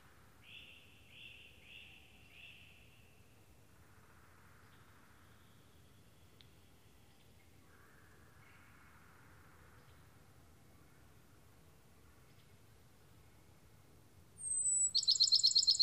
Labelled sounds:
Bachman's Sparrow (Peucaea aestivalis)
- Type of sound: song